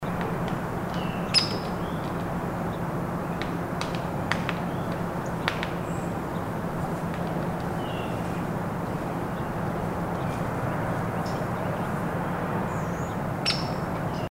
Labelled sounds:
Hairy Woodpecker (Leuconotopicus villosus)
- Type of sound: call, drumming
- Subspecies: audubonii
- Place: Cove Park, Knoxville, Tenneessee, United States
- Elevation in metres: 100
- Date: 2011-11-06
- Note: Unseen bird banging away on a fallen snag